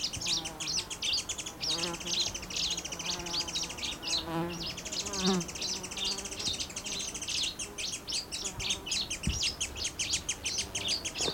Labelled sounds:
Santa Marta Warbler (Myiothlypis basilica)
- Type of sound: dueto